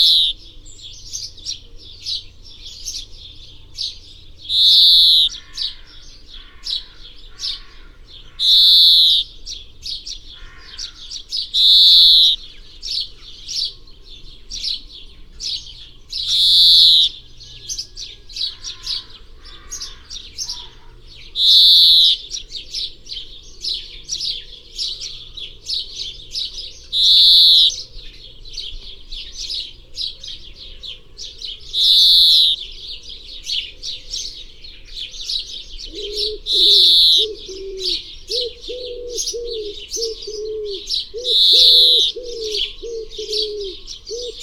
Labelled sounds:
European Greenfinch (Chloris chloris)
- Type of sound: call